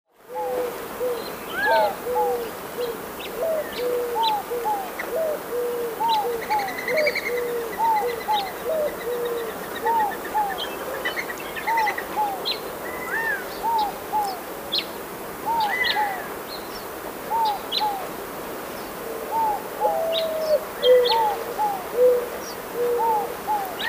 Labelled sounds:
Inca Dove (Columbina inca)
- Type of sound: song
- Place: Salton Sea NWR headquarters, California, United States
- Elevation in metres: -70
- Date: 2015-04-17 13:16